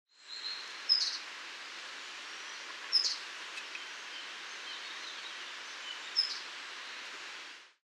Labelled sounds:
Ultramarine Flycatcher (Ficedula superciliaris)
- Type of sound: call
- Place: Lower Mandala road, Arrunachal Pradesh, India
- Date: 2018-04-06 06:00